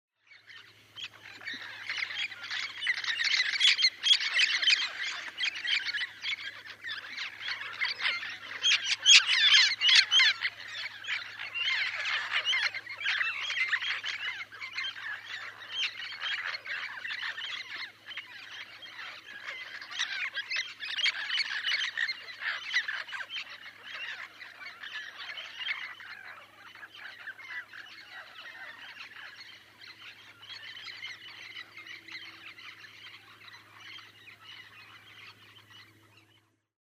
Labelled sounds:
Orange-winged Amazon (Amazona amazonica)